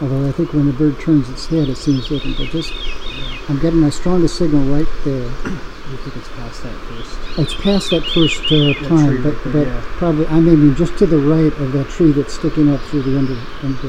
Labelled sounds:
Veery (Catharus fuscescens)